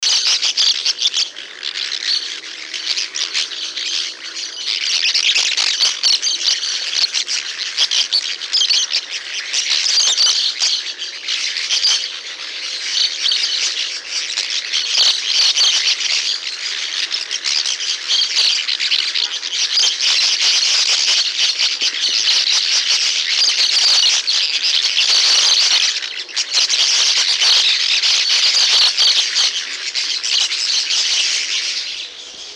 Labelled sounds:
Golden-winged Parakeet (Brotogeris chrysoptera)
- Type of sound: call
- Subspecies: chrysoptera
- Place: Colakreek, s Para, Suriname
- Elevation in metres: 10
- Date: 2019-07-26 13:01
- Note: Same flock as previous